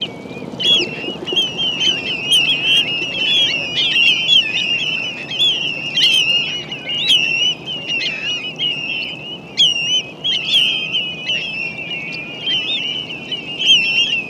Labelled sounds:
Grey Plover (Pluvialis squatarola)
- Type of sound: call, flight call
- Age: adult, juvenile
- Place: Praia de Mañóns, Boiro, Galicia, Spain
- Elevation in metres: 0
- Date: 2023-12-02 10:00